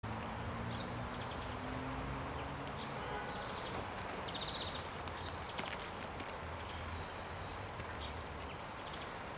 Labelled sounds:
Short-toed Treecreeper (Certhia brachydactyla)
- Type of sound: call
- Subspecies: rossocaucasica
- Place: Abchasia, Pizunda, Georgia
- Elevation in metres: 80
- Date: 2014-08-20 07:00